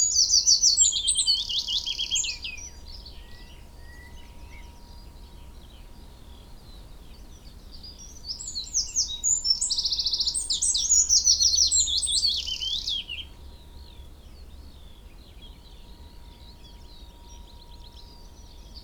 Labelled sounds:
Willow Warbler (Phylloscopus trochilus)
- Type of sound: song